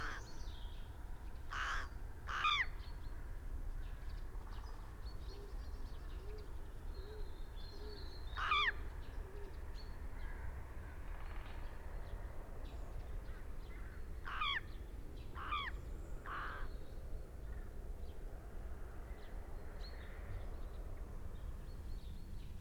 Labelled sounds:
Rook (Corvus frugilegus)
- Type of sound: flight call
- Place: Ryedale District (near West Lutton), North Yorkshire, England, United Kingdom
- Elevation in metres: 90
- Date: 2016-01-21 09:05
- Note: Rook calls ... not filtered ... parabolic